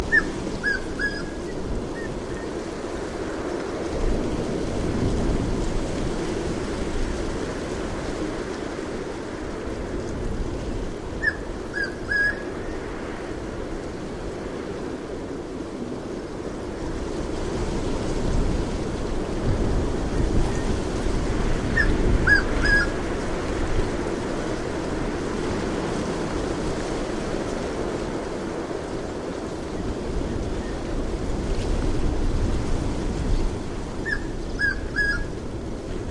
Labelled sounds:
Tawny Antpitta (Grallaria quitensis)
- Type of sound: song
- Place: Nevado del Ruiz, Colombia
- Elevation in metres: 4100
- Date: 2016-08-18 08:00